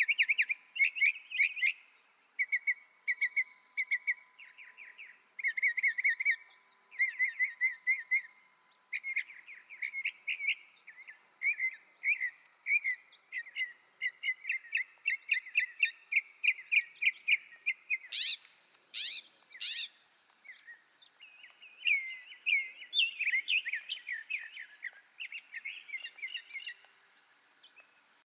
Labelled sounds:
Northern Mockingbird (Mimus polyglottos)
- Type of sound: song